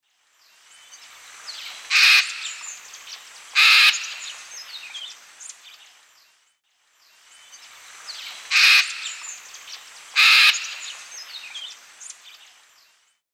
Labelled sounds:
Chestnut-fronted Macaw (Ara severus)
- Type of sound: flight call
- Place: Pichincha: W of Pedro Vicente Maldonado, Ecuador
- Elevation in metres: 500
- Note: Moore et al. 2013: Bird Sounds of Ecuador DVD Pair. Looped once